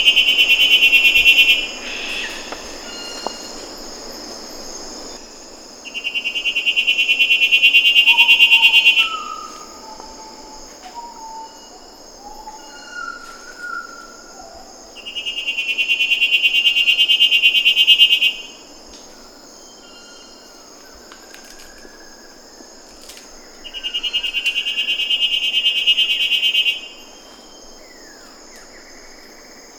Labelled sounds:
Frilled Monarch (Arses telescopthalmus)
- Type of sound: song